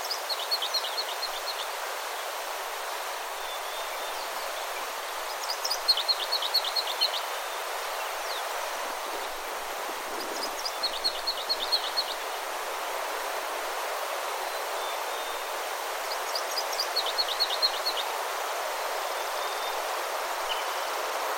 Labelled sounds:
Red Crossbill (Loxia curvirostra)
- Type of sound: song